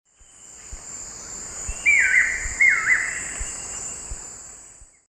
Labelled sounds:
Buff-throated Woodcreeper (Xiphorhynchus guttatus)
- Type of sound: call
- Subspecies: guttatoides
- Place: Sucumbíos: 'La Selva Jungle Lodge', n bank Río Napo, Ecuador
- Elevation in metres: 220